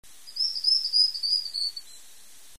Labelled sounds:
Squamate Antbird (Myrmoderus squamosus)
- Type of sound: song
- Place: Juquitibia, Sao Paolo State, Brazil
- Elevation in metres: 685